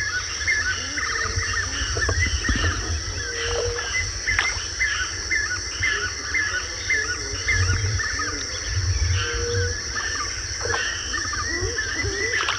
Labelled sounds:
Capped Heron (Pilherodius pileatus)
- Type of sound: call